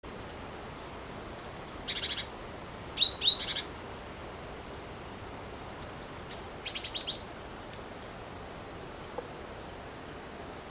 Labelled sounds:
Great Tit (Parus major)
- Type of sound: call
- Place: Alushta, Russian Federation
- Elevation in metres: 160
- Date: 2016-08-06 09:00